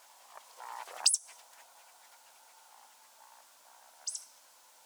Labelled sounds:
Eurasian Woodcock (Scolopax rusticola)
- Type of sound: song
- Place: Nyköping Municipality, Södermanlands län, Sweden
- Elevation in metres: 30
- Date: 2023-04-09 20:53